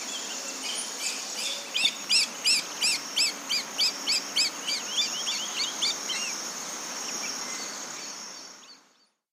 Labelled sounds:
Biscutate Swift (Streptoprocne biscutata)
- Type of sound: call
- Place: Reserva Ecológica de Guapi Açu (REGUA), RJ, Brazil
- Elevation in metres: 30
- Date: 2015-10-20 10:30
- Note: flight calls of 2 ind. that were part of the same flock as XC286371